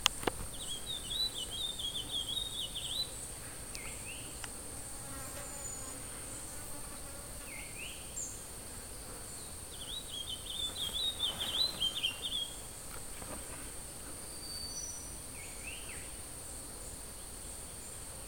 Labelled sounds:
Turquoise Flycatcher (Eumyias panayensis)
- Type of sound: song
- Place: Mt Dulang Dulang Mindanao, Philippines
- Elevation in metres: 2000
- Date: 2018-05-22 07:30